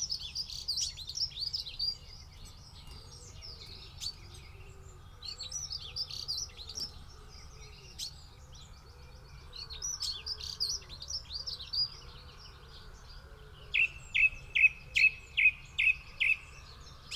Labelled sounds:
Song Thrush (Turdus philomelos)
- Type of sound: song